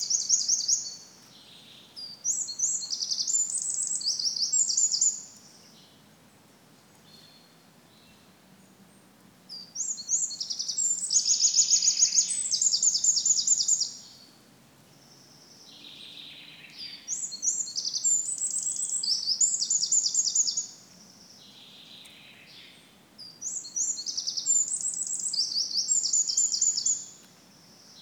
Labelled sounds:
Eurasian Wren (Troglodytes troglodytes)
- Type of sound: song